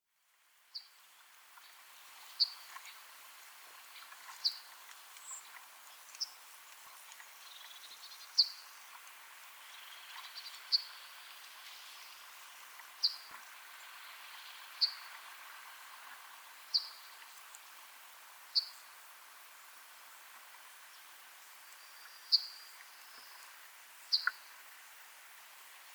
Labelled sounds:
Yellowhammer (Emberiza citrinella)
- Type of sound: call
- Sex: male
- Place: Naturpark Stromberg-Heuchelberg, Baden-Württemberg, Germany
- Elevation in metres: 360
- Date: 2014-06-24
- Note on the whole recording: Same bird as XC183623. Starts singing shortly after this recording. Early evening. Few bushes between deciduous forest and vineyards